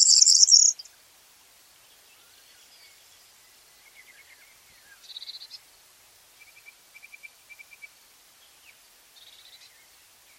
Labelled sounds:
Corn Bunting (Emberiza calandra)
- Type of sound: song